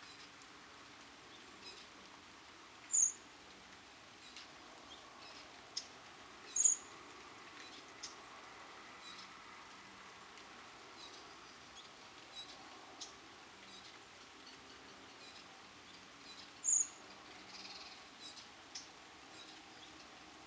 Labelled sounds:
Common Blackbird (Turdus merula)
- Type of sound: call